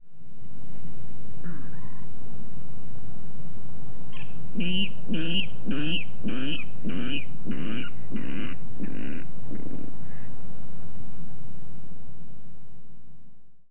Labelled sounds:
Water Rail (Rallus aquaticus)
- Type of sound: sharming
- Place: Tacumshane, Wexford, County Wexford, Ireland
- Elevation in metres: 0
- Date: 2022-03-26 20:00